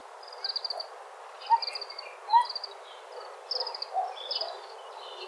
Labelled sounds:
African Palm Swift (Cypsiurus parvus)
- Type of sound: call
- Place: City of Matlosana (near Klerksdorp), Southern DC, North West, South Africa
- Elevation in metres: 1300
- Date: 2021-03-19 16:30
- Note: Palm Swifts soaring high and single call from young Black-collared Barbet